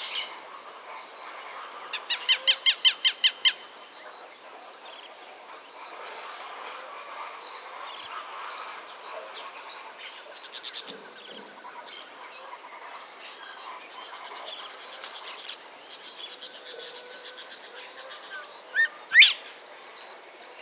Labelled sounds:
Crested Bobwhite (Colinus cristatus)
- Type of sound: song